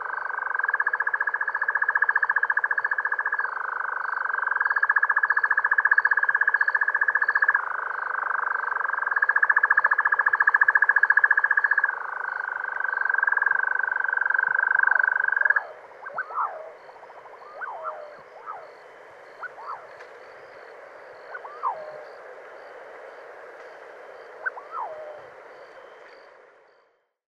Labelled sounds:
Square-tailed Nightjar (Caprimulgus fossii)